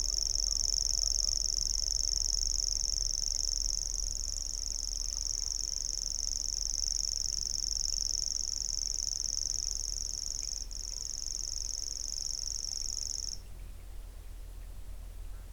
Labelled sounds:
Common Grasshopper Warbler (Locustella naevia)
- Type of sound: song